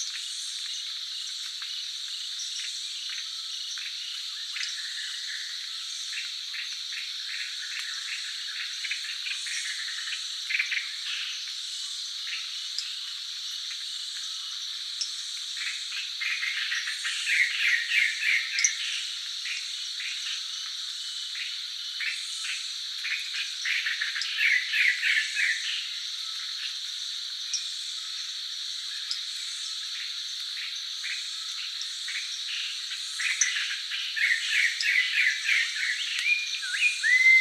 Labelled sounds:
Tanzanian Illadopsis (Illadopsis distans)